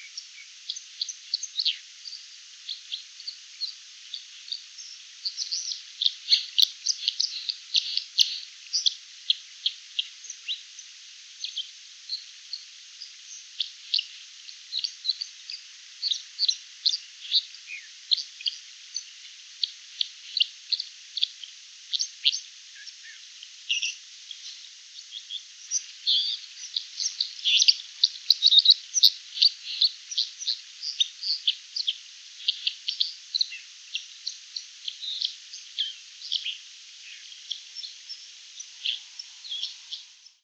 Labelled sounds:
White-throated Dipper (Cinclus cinclus)